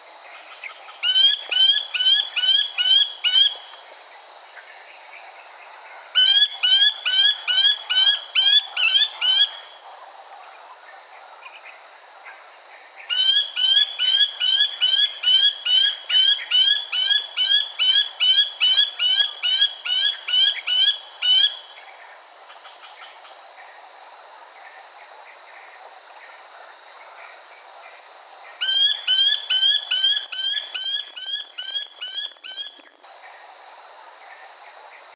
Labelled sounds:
Rufous Woodpecker (Micropternus brachyurus)
- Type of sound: song